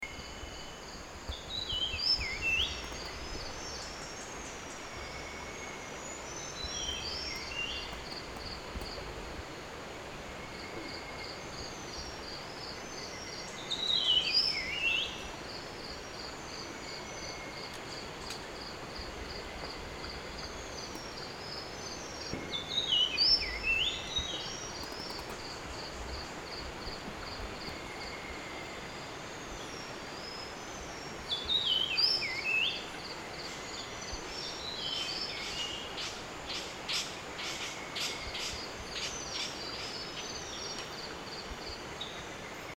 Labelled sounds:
Mountain Fulvetta (Alcippe peracensis)
- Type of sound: song
- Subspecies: peracensis
- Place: Telecom loop. Fraser's Hill (Bukit Fraser), Pahang, Malaysia
- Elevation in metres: 1300
- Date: 2022-06-03 07:00